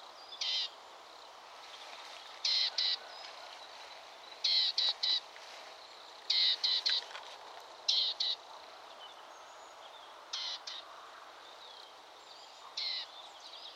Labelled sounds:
Dartford Warbler (Curruca undata)
- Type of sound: call